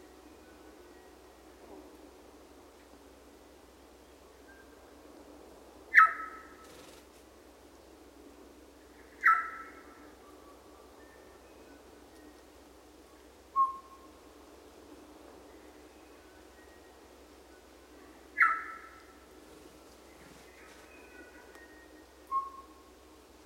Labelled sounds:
New Zealand Bellbird (Anthornis melanura)
- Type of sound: call